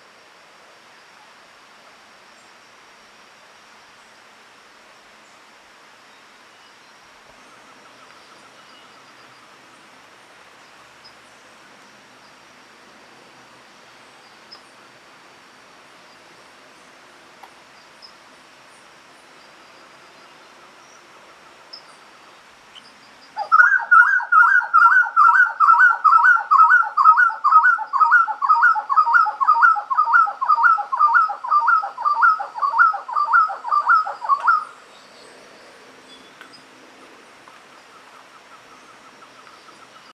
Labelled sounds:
Rufous-fronted Wood Quail (Odontophorus erythrops)
- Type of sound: song